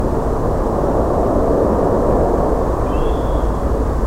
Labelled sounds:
Water Rail (Rallus aquaticus)
- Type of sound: flight call, nocturnal flight call
- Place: Great Britain (near Winchester), Hampshire, England, United Kingdom
- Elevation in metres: 40
- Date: 2020-03-24 02:56
- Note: I think this is probably a Water Rail (Rallus aquaticus) as there were four typical squeals 20 seconds before this call, but I would like confirmation